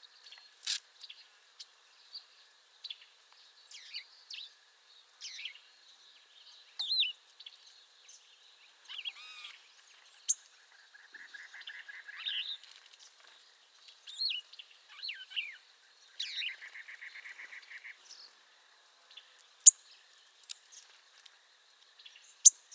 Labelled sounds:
Plumbeous Vireo (Vireo plumbeus)
- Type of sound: song